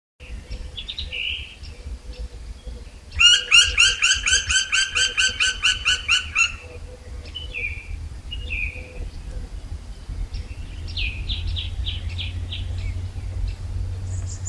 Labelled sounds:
Black Woodpecker (Dryocopus martius)
- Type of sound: song
- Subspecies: martius
- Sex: male
- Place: Borovata gora, Strelcha, Pazardzhik Province, Bulgaria
- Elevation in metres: 480
- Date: 2015-05-23 18:30